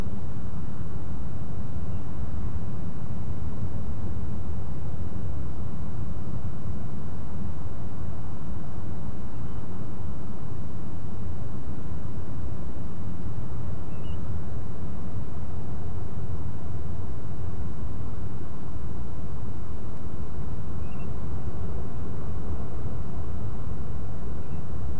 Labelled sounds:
European Golden Plover (Pluvialis apricaria)
- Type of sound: flight call
- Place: Tory Island, County Donegal, County Donegal, Ireland
- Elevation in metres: 10
- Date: 2021-10-10 08:00